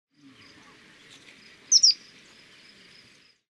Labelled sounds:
Malachite Kingfisher (Corythornis cristatus)